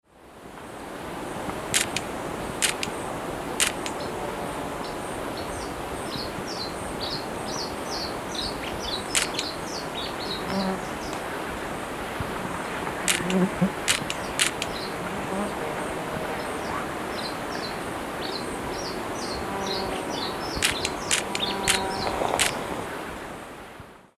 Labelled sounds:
Purple-backed Thornbill (Ramphomicron microrhynchum)
- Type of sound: call
- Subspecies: microrhynchum
- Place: Pichincha: Yanacocha, Volcán Pichincha, Ecuador
- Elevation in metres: 3500